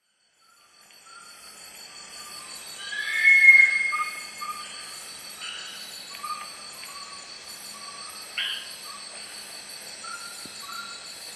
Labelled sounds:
Buffy Fish Owl (Ketupa ketupu)
- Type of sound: call
- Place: near Borneo Rainforest Lodge, Danum Valley, Sabah, Malaysia
- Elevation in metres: 180
- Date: 2015-07-22 21:00